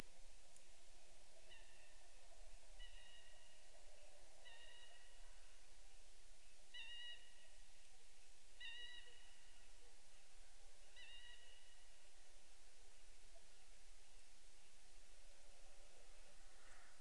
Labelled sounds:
Eurasian Coot (Fulica atra)
- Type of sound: nocturnal flight call
- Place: Gmina Jeziorzany (near Blizocin), Lubartów County, Lublin Voivodeship, Poland
- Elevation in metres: 130
- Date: 2022-04-22 00:45
- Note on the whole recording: automatic record SM4, wet area